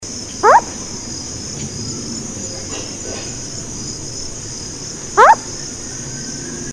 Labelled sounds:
Indian Scops Owl (Otus bakkamoena)
- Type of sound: call
- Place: shoolpaneshwar wild life santuary, India
- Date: 2012-07-09